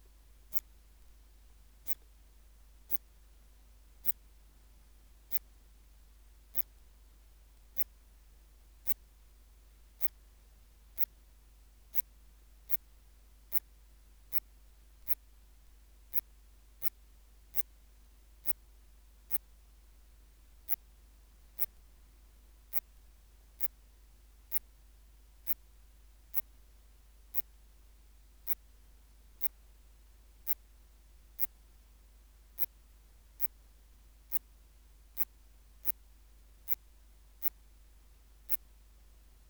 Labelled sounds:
Mediterranean Katydid (Phaneroptera nana)
- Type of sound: ? calling song